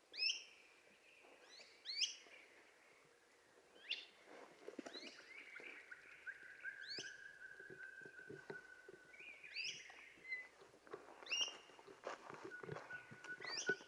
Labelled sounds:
Nutting's Flycatcher (Myiarchus nuttingi)
- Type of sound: dawn song